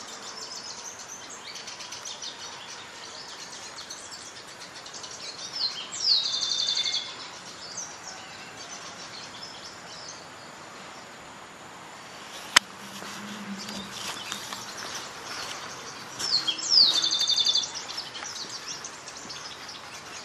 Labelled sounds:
Olivaceous Siskin (Spinus olivaceus)
- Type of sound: call